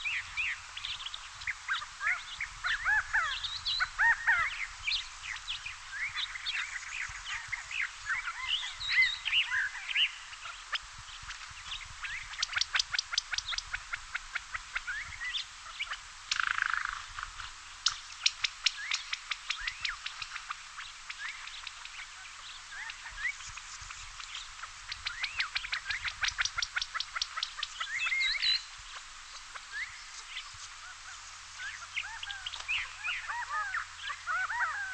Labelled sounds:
California Quail (Callipepla californica)